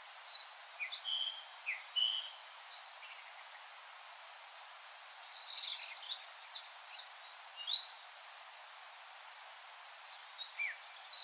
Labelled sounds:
Song Thrush (Turdus philomelos)
- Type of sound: song